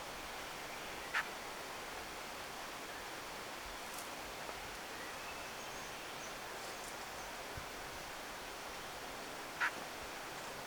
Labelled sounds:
Olive-flanked Ground Robin (Cossypha anomala)
- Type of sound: call
- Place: Uzunguni camp, Mafwemiro forest southern end, Mpwapwa, Dodoma Region, Tanzania
- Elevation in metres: 1913
- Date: 2019-06-20 06:38